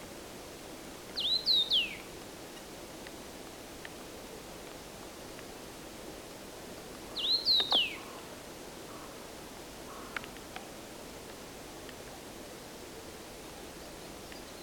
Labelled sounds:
Common Rosefinch (Carpodacus erythrinus)
- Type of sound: song